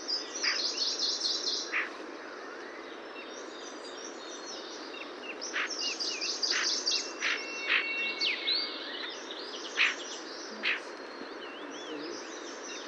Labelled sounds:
Three-toed Parrotbill (Cholornis paradoxus)
- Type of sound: call